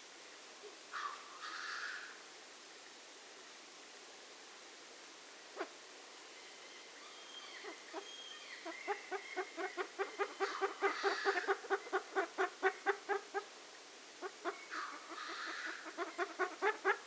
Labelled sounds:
Black Grouse (Lyrurus tetrix)